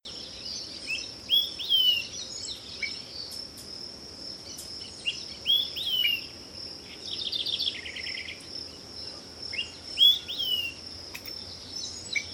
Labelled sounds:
Olive-sided Flycatcher (Contopus cooperi)
- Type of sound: song
- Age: adult
- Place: Goiânia Goiás, Haras Porto Novo., Brazil
- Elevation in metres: 850
- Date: 2020-03-12 6:50